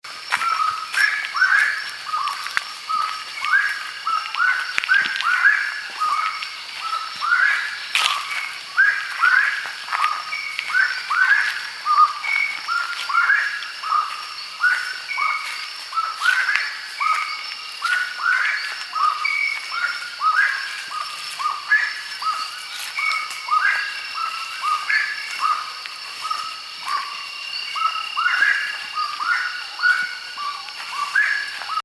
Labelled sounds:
Slaty-breasted Wood Rail (Aramides saracura)
- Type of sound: call
- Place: Reserva Ecológica de Guapi Açu (REGUA), RJ, Brazil
- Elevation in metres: 30
- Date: 2017-09-02 18:00
- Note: Calling at dusk from edge of wetland, about 80ft away